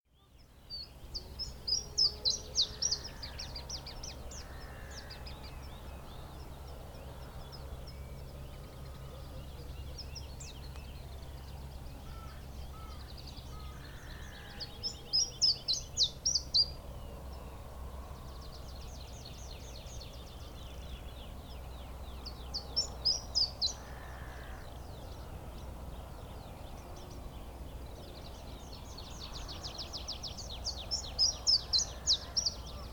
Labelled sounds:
Mountain Chiffchaff (Phylloscopus sindianus)
- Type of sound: song
- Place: Olçek (East Turkey), Turkey
- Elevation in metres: 1995
- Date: 2012-05-18 06:33